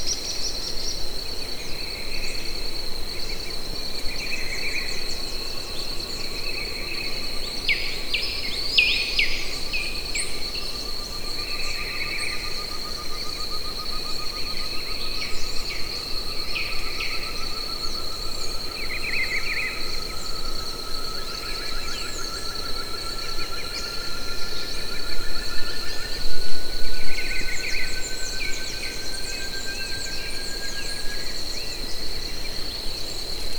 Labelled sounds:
Cryptic Antthrush (Chamaeza meruloides)
- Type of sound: song
- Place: Iguaí, Bahia, Brazil
- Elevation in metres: 1000
- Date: 2020-10-14 8:00